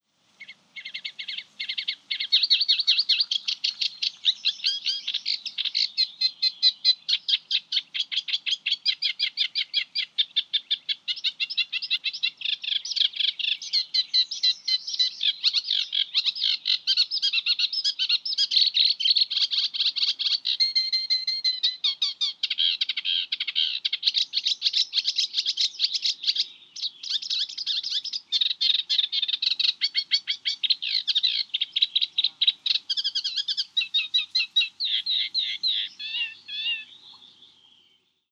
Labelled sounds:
Eurasian Reed Warbler (Acrocephalus scirpaceus)
- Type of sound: song
- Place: Norum, Robertsfors Ö, Robertsfors Municipality, Västerbottens län, Sweden
- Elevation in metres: 0
- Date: 2022-06-27 06:00